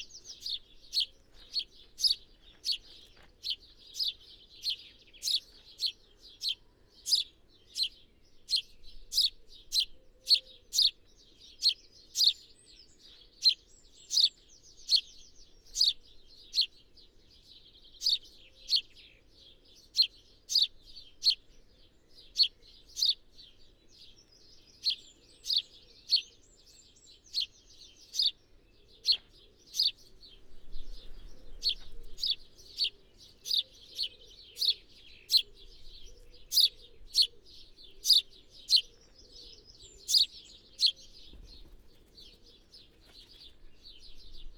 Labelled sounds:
House Sparrow (Passer domesticus)
- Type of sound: call